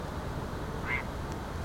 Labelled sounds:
Grey Heron (Ardea cinerea)
- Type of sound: call, flight call, nocturnal flight call
- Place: Arrondissement Halle-Vilvoorde (near Linkebeek), Vlaams-Brabant, Vlaams Gewest, Belgium
- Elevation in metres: 40
- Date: 2022-03-29 02:30
- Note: Distant bird. High pass filter (1200Hz, 6dB) Recorded with EM272 microphones + Zoom H5 recorder